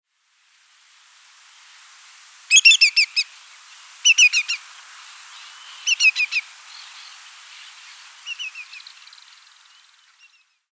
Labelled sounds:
Lesser Yellowlegs (Tringa flavipes)
- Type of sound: song
- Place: Ecilda Paulier, San Jose, Uruguay
- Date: 2004-01-20